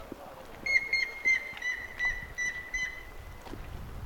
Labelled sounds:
Grey-headed Woodpecker (Picus canus)
- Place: Parque Sooma. Tipu, Viljandi County, Estonia
- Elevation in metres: 20
- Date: 2022-05-17 10:00